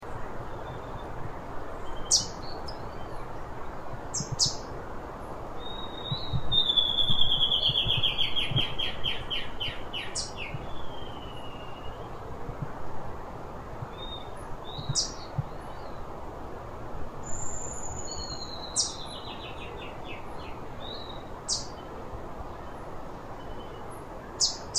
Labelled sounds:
Chestnut-capped Warbler (Basileuterus delattrii)
- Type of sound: call
- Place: Quebrada la Honda, zona 1, Ibagué, Tolima, Colombia
- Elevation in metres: 850
- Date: 2017-07-21 08:18
- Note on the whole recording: Individuo diferente a la grabación hecha en este mismo sitio, en bosque seco tropical